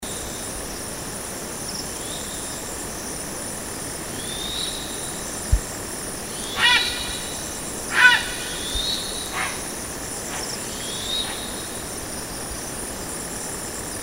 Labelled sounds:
Grey Heron (Ardea cinerea)
- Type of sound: call
- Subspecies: cinerea
- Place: Mole National Park, Ghana
- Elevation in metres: 200
- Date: 2010-03-08
- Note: Kob is making the wheezing upslurred whistle